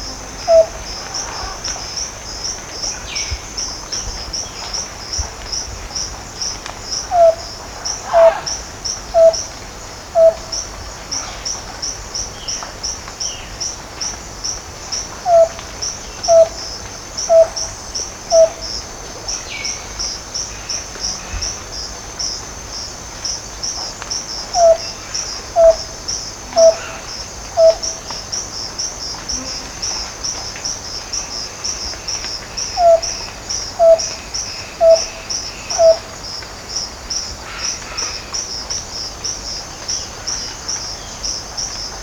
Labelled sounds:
Amazonian Antpitta (Hylopezus berlepschi)
- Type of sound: call